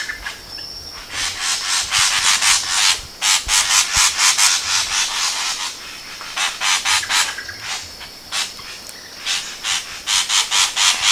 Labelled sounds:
Red-throated Ant Tanager (Habia fuscicauda)
- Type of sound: call